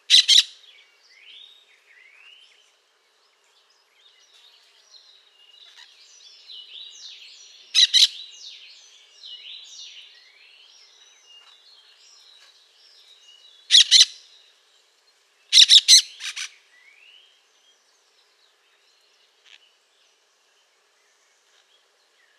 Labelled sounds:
Orange-fronted Parakeet (Eupsittula canicularis)
- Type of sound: call